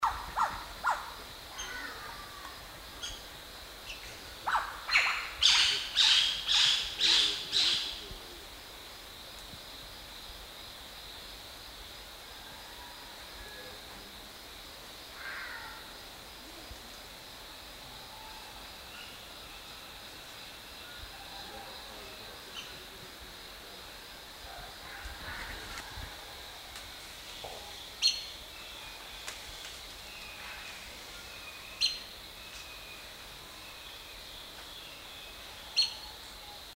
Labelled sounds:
Asian Barred Owlet (Glaucidium cuculoides)
- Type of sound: call
- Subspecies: austerum
- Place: Nameri Eco Camp, Potasali, Assam, India
- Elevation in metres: 100
- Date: 2012-11-28 04:30
- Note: Several birds were seen and heard around here